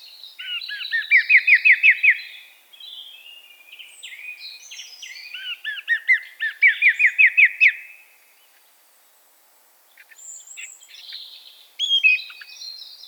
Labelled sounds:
Song Thrush (Turdus philomelos)
- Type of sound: song